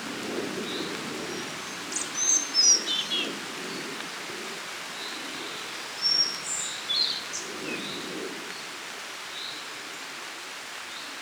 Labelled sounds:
Collared Flycatcher (Ficedula albicollis)
- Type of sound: song